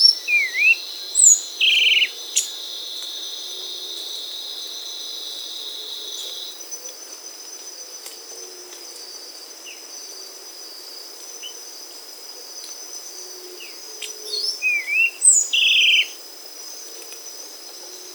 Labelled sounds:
Black-goggled Tanager (Trichothraupis melanops)